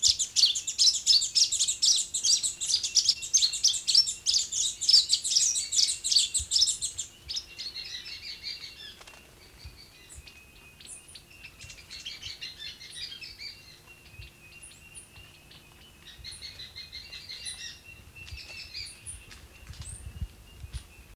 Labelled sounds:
Santa Marta Warbler (Myiothlypis basilica)